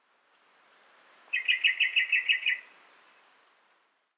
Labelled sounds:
Yellow-vented Bulbul (Pycnonotus goiavier)
- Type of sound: call
- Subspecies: jambu
- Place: Sala, Ho Chi Minh City, Thành phố Hồ Chí Minh, Vietnam
- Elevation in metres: 0
- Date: 2023-11-11 08:15